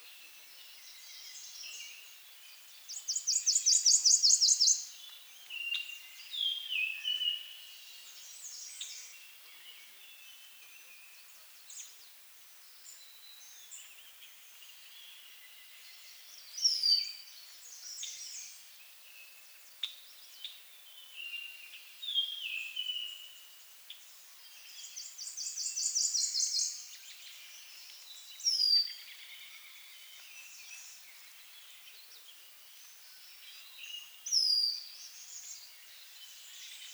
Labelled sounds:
Prothonotary Warbler (Protonotaria citrea)
- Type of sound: song
- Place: Point Pelee National Park (near Wheatley), Essex County, Ontario, Canada
- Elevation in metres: 180
- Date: 2023-05-15 14:00